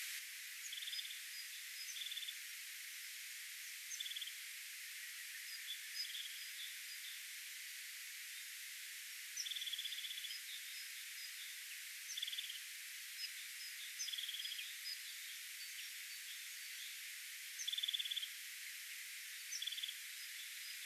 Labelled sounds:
European Crested Tit (Lophophanes cristatus)
- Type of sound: song
- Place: Siebentischwald, Augsburg, Bavarian Swabia, Bavaria(katta 1), Germany
- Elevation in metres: 500
- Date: 2016-02-14 09:30
- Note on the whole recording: "song?" -- in mixed forest -- sound was trapped